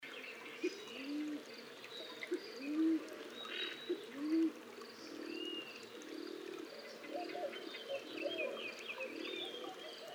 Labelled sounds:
Band-tailed Pigeon (Patagioenas fasciata)
- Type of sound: call, song
- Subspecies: fasciata
- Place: Portal, Arizona, United States
- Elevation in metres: 1400
- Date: 2015-06-15 06:51
- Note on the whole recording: the song at start is of the type that ends with many rougher, softer notes; then several widely space periods with many growling interaction calls related to space issues among birds in a flock in a tree